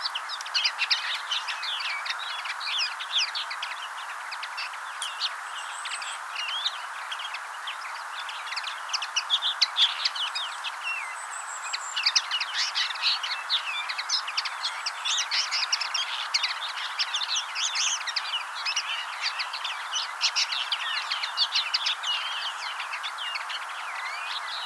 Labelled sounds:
Common Linnet (Linaria cannabina)